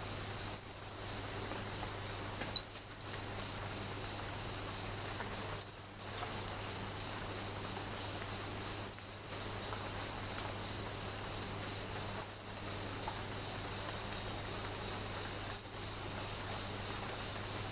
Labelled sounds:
Pygmy Cupwing (Pnoepyga pusilla)
- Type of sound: song